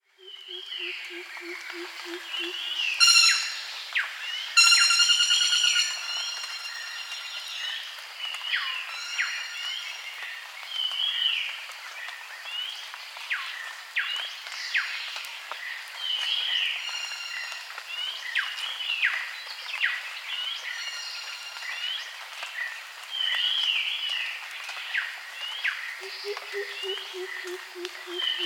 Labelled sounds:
Greater Flameback (Chrysocolaptes guttacristatus)
- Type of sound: song
- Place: Kaeng Krachan National Park, KM 7-12, Phetchaburi, Thailand
- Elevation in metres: 340
- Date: 2014-04-05 07:00